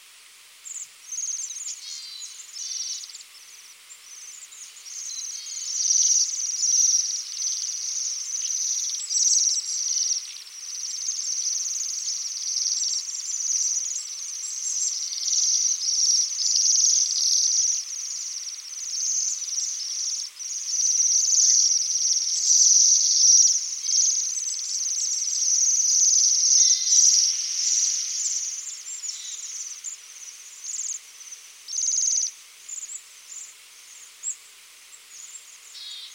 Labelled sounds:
Bohemian Waxwing (Bombycilla garrulus)
- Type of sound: song
- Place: Straumsbukta SNI, Norway
- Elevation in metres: 35
- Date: 2012-10-18 17:00
- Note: In rowen-tree